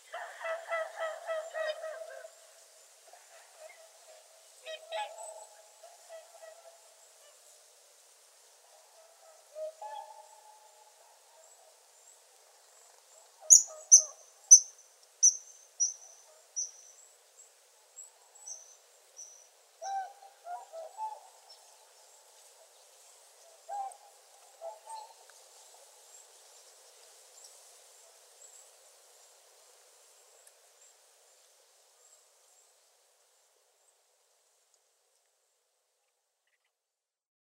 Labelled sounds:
Common Kingfisher (Alcedo atthis)
- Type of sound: call